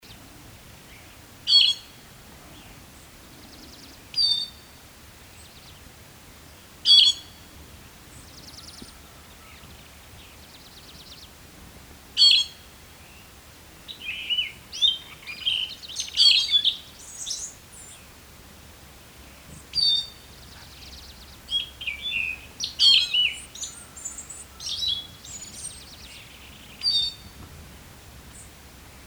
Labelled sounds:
Andean Slaty Thrush (Turdus nigriceps)
- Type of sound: call
- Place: Chuquisaca: Virquipampa Campamento, 14.2 km SE Padilla, 2770 m, Bolivia
- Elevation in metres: 2630
- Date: 2023-01-17 06:42